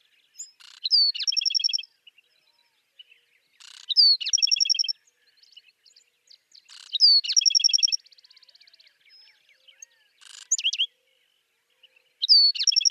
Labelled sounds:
Black-throated Sparrow (Amphispiza bilineata)
- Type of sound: dawn song